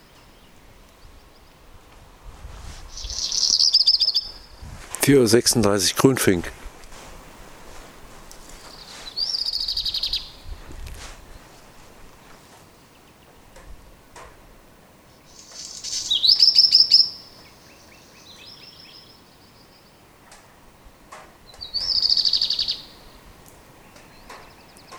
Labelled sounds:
Black Redstart (Phoenicurus ochruros)
- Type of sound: song